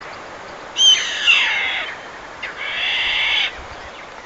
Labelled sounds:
Yellow-headed Caracara (Milvago chimachima)
- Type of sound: song
- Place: Bachaquero, Venezuela
- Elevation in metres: 10
- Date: 2011-03-15